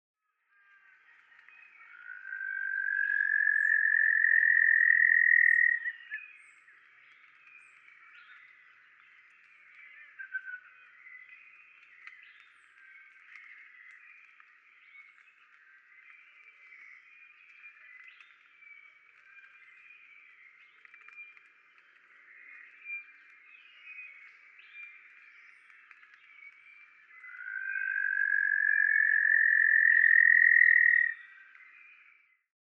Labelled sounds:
Scaly-throated Honeyguide (Indicator variegatus)
- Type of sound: song
- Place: Dlinza Forest Nature Reserve, Kwazulu-Natal, South Africa
- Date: 2014-11-01 07:00